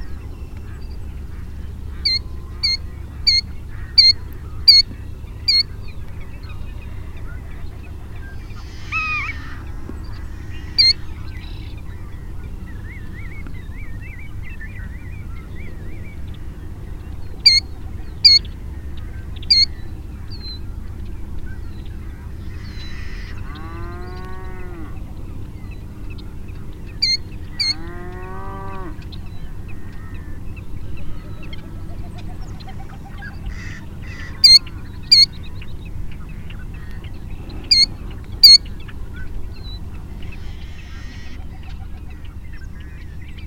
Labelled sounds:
Killdeer (Charadrius vociferus)
- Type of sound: call